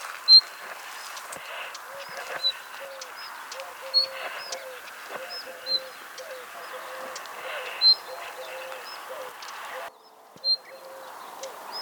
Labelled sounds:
Common Nightingale (Luscinia megarhynchos)